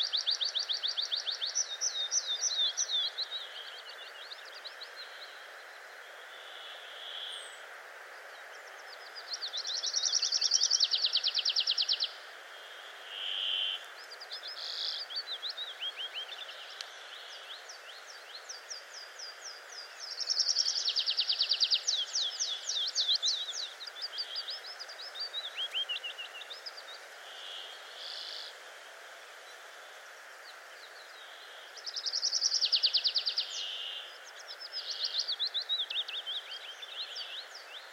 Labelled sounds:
Tree Pipit (Anthus trivialis)
- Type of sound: song